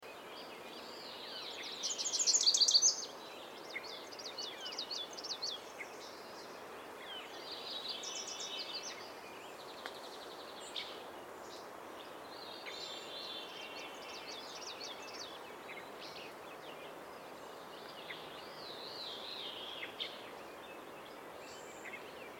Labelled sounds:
Lazuli Bunting (Passerina amoena)
- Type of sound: song
- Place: Revelstoke, Columbia-Shuswap, British Columbia, Canada
- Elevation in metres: 440
- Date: 2016-06-23 08:50